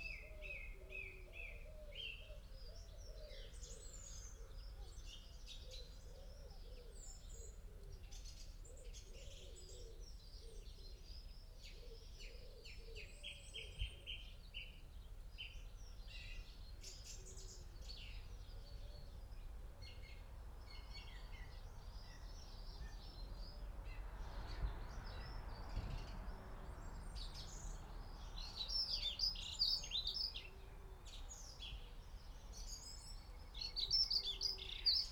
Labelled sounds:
Dunnock (Prunella modularis)